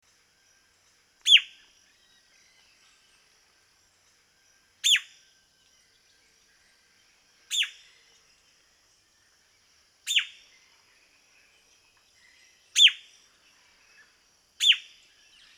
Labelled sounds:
Sumichrast's Wren (Hylorchilus sumichrasti)
- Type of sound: call
- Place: Santa María Jacatepec, Oaxaca, Mexico
- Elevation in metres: 50
- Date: 2015-03-16 08:00
- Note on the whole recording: calls from the same bird as in XC265987, in response to playback